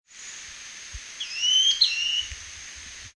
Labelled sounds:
Fuscous Flycatcher (Cnemotriccus fuscatus)
- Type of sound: call
- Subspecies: duidae
- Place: Allpahuayo - Mishana Reserve, Loreto, Peru
- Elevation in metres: 120
- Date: 2010-07-20 8:30